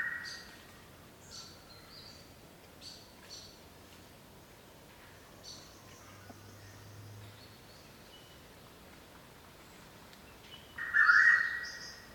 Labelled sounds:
Noisy Pitta (Pitta versicolor)